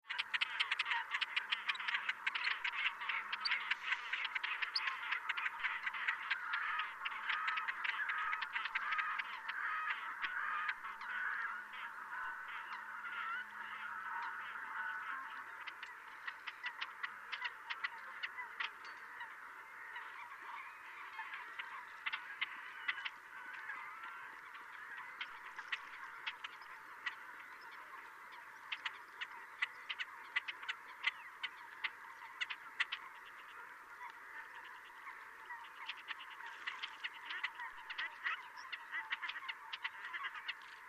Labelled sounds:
Great Crested Grebe (Podiceps cristatus)
- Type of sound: call
- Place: Hornborgarsjön, Västergötland, Sweden
- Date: 2008-04-10
- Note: 1 pair at nest